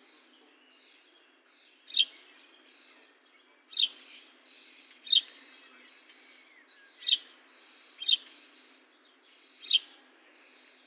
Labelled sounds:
House Sparrow (Passer domesticus)